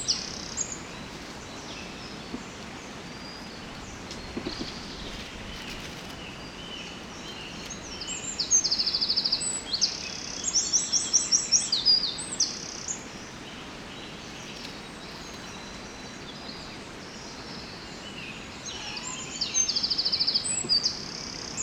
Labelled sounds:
Eurasian Wren (Troglodytes troglodytes)
- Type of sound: song